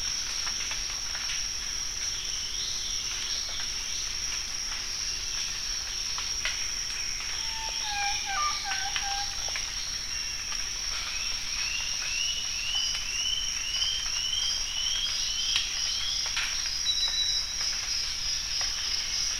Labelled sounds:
Common Scale-backed Antbird (Willisornis poecilinotus)